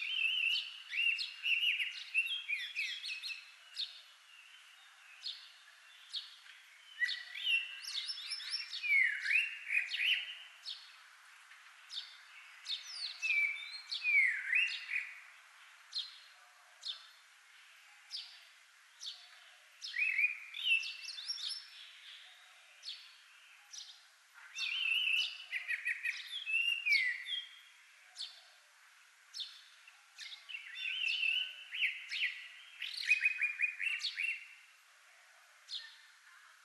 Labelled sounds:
Eurasian Tree Sparrow (Passer montanus)